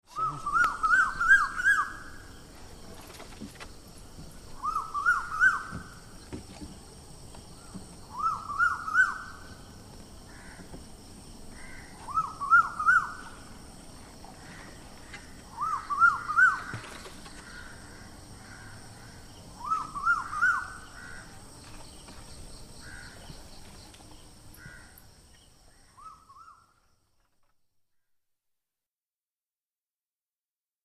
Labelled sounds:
Asian Koel (Eudynamys scolopaceus)
- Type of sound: call
- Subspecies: scolopaceus
- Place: Kollam area backwaters, Kerala, India
- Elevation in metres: 5